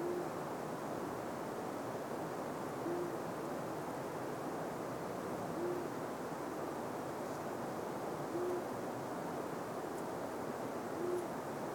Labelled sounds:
Long-eared Owl (Asio otus)
- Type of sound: song